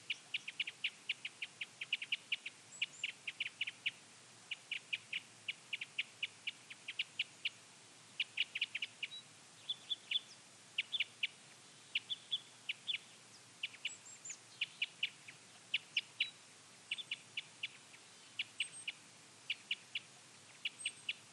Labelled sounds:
Parrot Crossbill (Loxia pytyopsittacus)